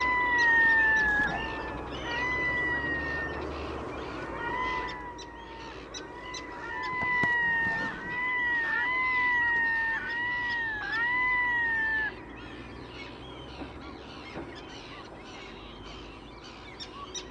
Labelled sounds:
Red-throated Loon (Gavia stellata)
- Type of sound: call
- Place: Lake Prestvannet, Tromsø, Troms, Norway
- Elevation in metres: 100
- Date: 2015-05-27 07:30